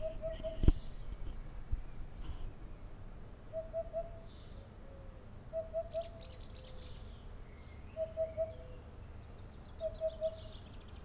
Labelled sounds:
Eurasian Hoopoe (Upupa epops)
- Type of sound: song